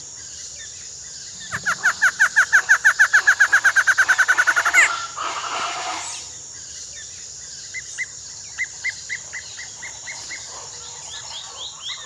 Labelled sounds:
Barred Antshrike (Thamnophilus doliatus)
- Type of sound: song
- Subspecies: albicans
- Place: Piedras, Tolima, Colombia
- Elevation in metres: 650
- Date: 2022-04-17 07:37